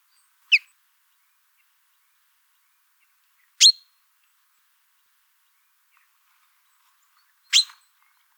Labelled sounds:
Common Chaffinch (Fringilla coelebs)
- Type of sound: call
- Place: Arcidosso, Provincia di Grosseto, Toscana, Italy
- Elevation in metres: 950
- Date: 2008-07-05 08:30